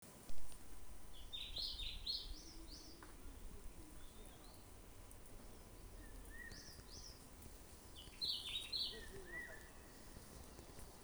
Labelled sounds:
Bianchi's Warbler (Phylloscopus valentini)
- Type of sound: song
- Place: Hubei, China
- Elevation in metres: 2600
- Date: 2023-05-13 11:43